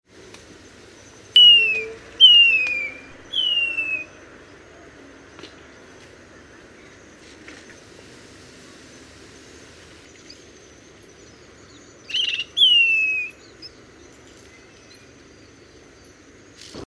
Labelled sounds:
Shining Bronze Cuckoo (Chrysococcyx lucidus)
- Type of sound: song
- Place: France Lifou, New Caledonia, France
- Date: 2009-06-28